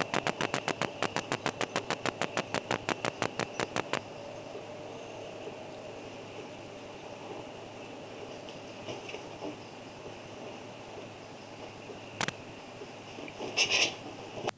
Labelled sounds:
Poecilimon martinae
- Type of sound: calling song